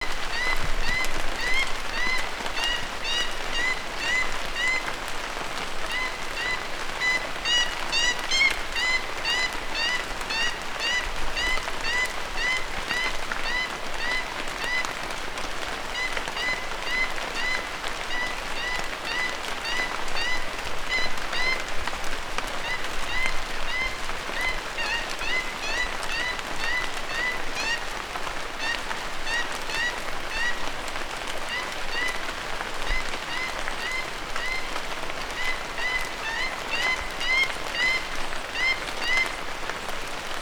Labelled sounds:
Plate-billed Mountain Toucan (Andigena laminirostris)
- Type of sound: call
- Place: Old road to Mindo, Pichincha, Ecuador
- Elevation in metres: 2200
- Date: 2023-11-13 17:30